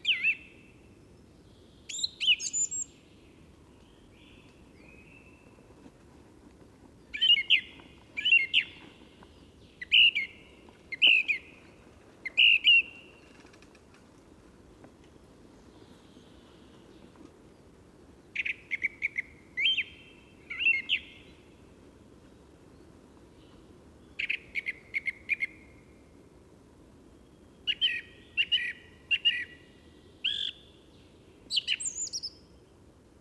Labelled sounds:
Song Thrush (Turdus philomelos)
- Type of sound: song